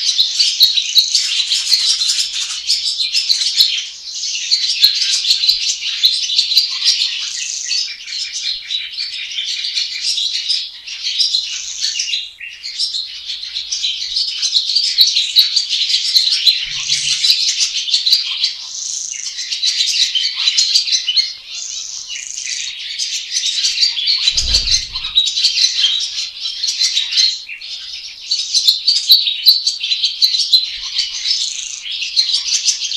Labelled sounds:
Barn Swallow (Hirundo rustica)